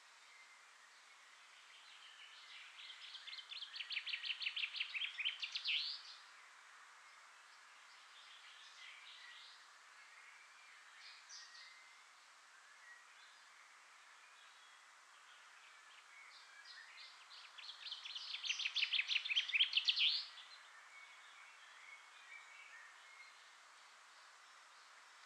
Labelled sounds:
Common Chaffinch (Fringilla coelebs)
- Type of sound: song